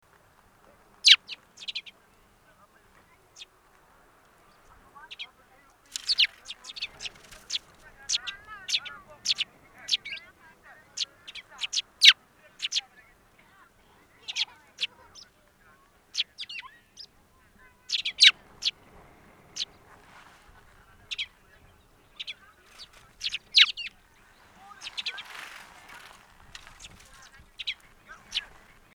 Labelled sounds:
Shelley's Sparrow (Passer shelleyi)
- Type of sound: call
- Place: Liben Plain, Ethiopia
- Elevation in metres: 1600
- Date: 2015-01-04 08:20
- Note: calls from the same group as in XC269114, with a rather annoying amount of talking in the background